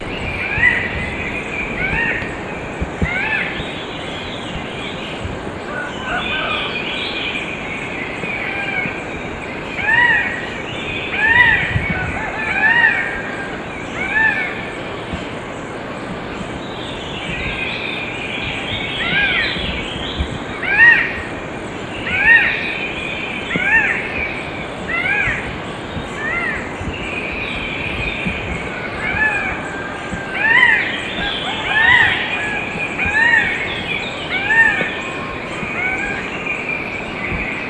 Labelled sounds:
Sombre Kingfisher (Todiramphus funebris)
- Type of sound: call
- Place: Kali Batu Putih, Halmahera, Indonesia
- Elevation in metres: 90
- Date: 1997-08-01